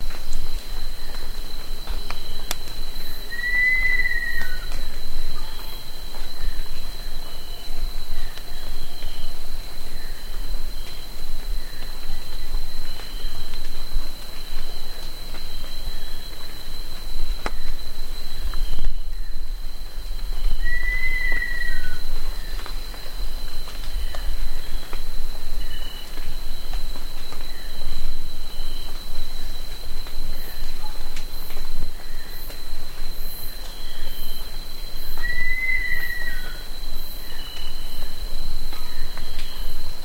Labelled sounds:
Little Tinamou (Crypturellus soui)
- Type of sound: song
- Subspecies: nigriceps
- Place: Wildsumaco Wildlife Sanctuary, Napo, Ecuador
- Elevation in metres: 1400
- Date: 2010-04-18 06:49